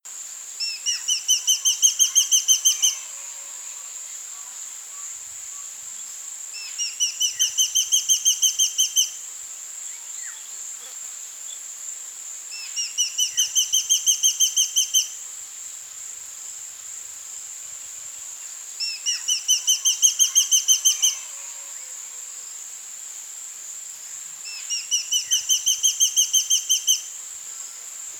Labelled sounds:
Little Sparrowhawk (Accipiter minullus)
- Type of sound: call
- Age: juvenile
- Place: Choma, Southern, Zambia
- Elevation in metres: 1400
- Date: 2015-12-10 15:00
- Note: Calls of a juvenile bird given near the nest site in tall open woodland. Two chicks have been successfully reared, both of which have remained vocal around the nest for a few weeks now